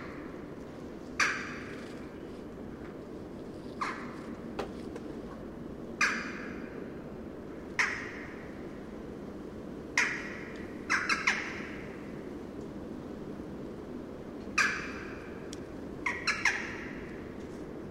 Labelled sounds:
Western Jackdaw (Coloeus monedula)
- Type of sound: call